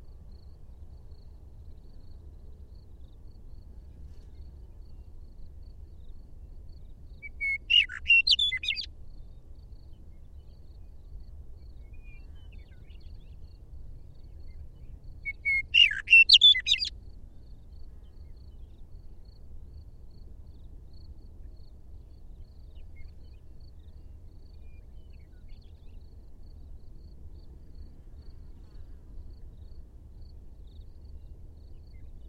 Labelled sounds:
Western Meadowlark (Sturnella neglecta)
- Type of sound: song